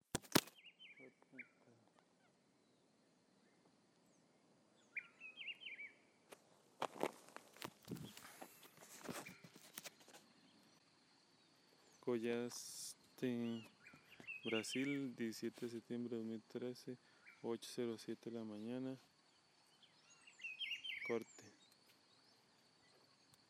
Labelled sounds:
Sayaca Tanager (Thraupis sayaca)
- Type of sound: call